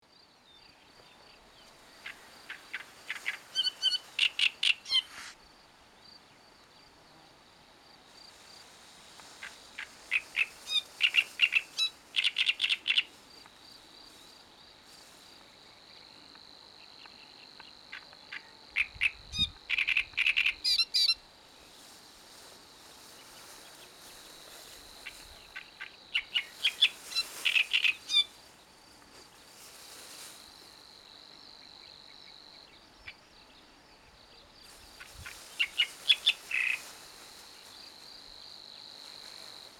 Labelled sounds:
Great Reed Warbler (Acrocephalus arundinaceus)
- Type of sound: song
- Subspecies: arundinaceus
- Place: Toky, Pidvolochys'kyi district, Ternopil's'ka oblast, Ukraine
- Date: 2018-05-27 19:49